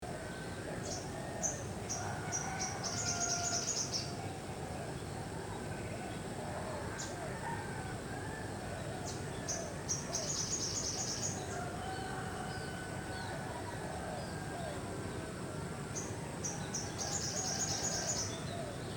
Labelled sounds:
Olive-backed Sunbird (Cinnyris jugularis)
- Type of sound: song
- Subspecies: ornatus
- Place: Peliatan Bhuana Alit, Gianyar, Bali, Indonesia
- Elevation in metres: 170
- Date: 2012-09-28 08:00
- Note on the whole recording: garden area with ricefield nearby ; male bird perched on a branch of tree